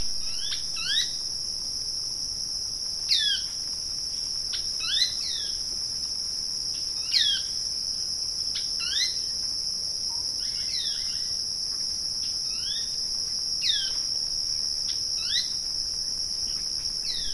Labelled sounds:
White-lored Spinetail (Synallaxis albilora)
- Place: Miranda, Mato Grosso do Sul, Brazil
- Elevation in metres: 110
- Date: 2015-06-17 09:55